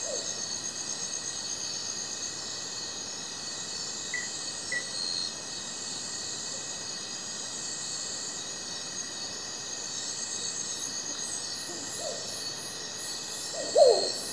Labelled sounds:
Mottled Owl (Strix virgata)
- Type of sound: song